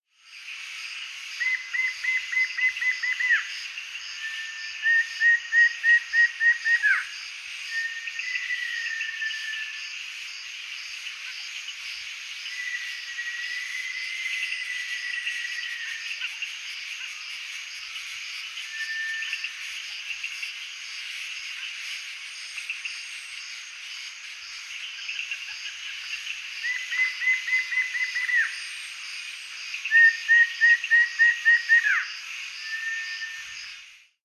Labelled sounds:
Plain-winged Antshrike (Thamnophilus schistaceus)
- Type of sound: song
- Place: Manu Amazonia Lodge, Cuzco, Peru
- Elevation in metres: 200
- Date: 2009-07-22 06:30
- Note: ID certainty 100%. (Archiv. tape 543 side A track 4 seq. A)